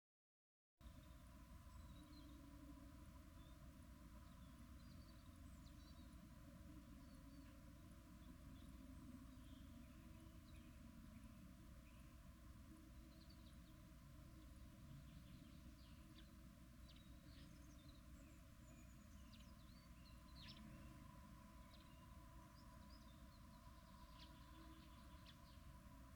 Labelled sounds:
Song Thrush (Turdus philomelos)